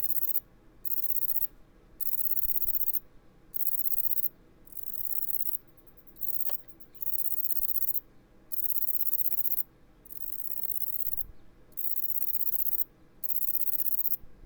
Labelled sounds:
Bicolorana bicolor
- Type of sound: calling song
- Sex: male
- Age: adult
- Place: Sofia hollow: Bezden village, Bulgaria
- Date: 2008-06-29 13:40
- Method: studio recording